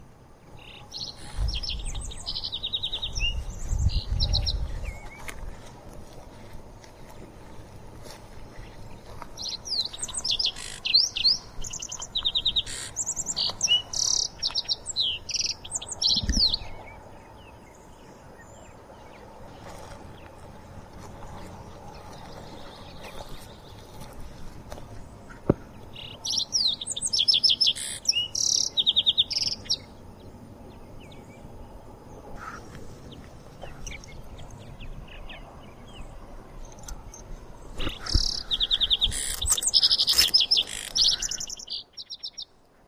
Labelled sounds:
Lark Sparrow (Chondestes grammacus)
- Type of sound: song
- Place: Elder Lake - Synergy Park Gregg Co Texas, United States
- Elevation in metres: 100
- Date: 2010-06-27 9:40